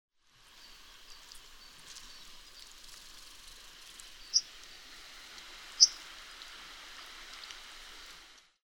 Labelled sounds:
White-throated Dipper (Cinclus cinclus)
- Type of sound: call, flight call
- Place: Dourbes, Namur, Région Wallonne, Belgium
- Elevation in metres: 150
- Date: 2022-01-24 09:30
- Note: Call in flight and wingnoise